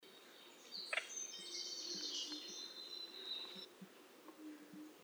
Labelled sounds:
Ruddy Foliage-gleaner (Clibanornis rubiginosus)
- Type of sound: call
- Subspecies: veraepacis
- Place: Campamento El Triunfo, Chiapas, Mexico
- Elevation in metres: 2000
- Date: 2015-03-24 09:59
- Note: one brief churr call